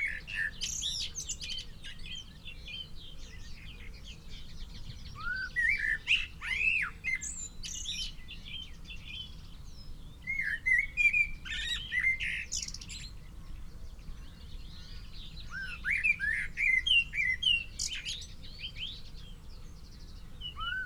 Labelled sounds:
Common Blackbird (Turdus merula)